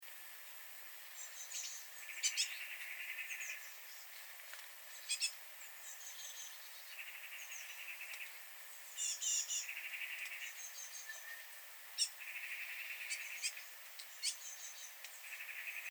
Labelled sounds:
Great Tit (Parus major)
- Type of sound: call
- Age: juvenile
- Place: Mława (near Mlawa), Mława County, Masovian Voivodeship, Poland
- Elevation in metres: 140
- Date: 2013-08-04 10:00
- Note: Young mixed forest on the outskirts of the city